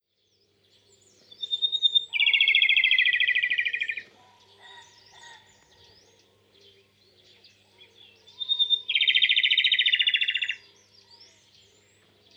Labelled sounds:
Rufous-tailed Robin (Larvivora sibilans)
- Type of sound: song
- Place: Muraviovka Park, Russian Federation
- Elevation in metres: 120
- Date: 2016-05-13 05:11